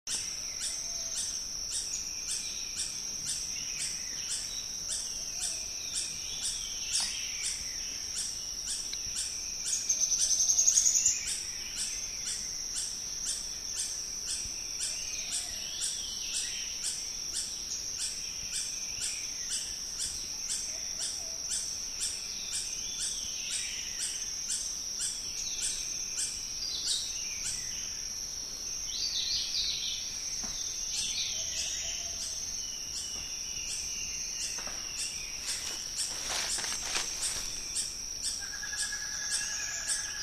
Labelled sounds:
Green Hermit (Phaethornis guy)
- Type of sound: call
- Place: Colombia Cerro de la Paz, nr. Serrania de los Yariguies, mun. Zapatoca Santande, Colombia
- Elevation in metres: 1000